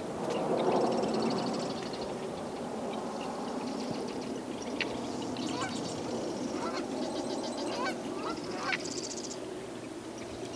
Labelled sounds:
Marsh Wren (Cistothorus palustris)
- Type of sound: song